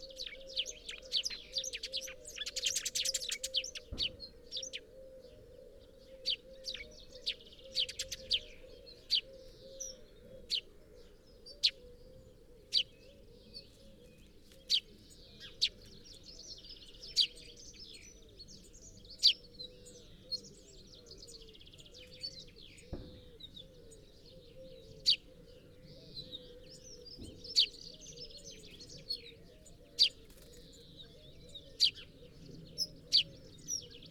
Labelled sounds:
Eurasian Tree Sparrow (Passer montanus)
- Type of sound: call